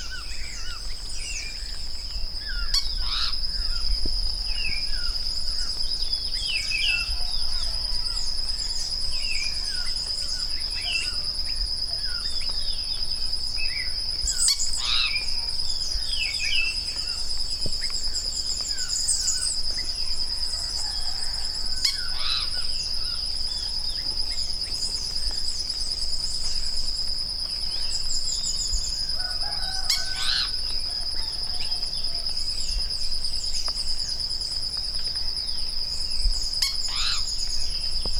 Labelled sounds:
Little Cuckoo (Coccycua minuta)
- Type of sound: song